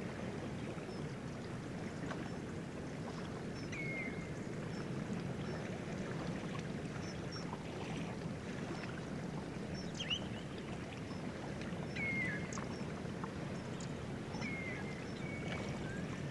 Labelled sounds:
Spotted Redshank (Tringa erythropus)
- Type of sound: flight call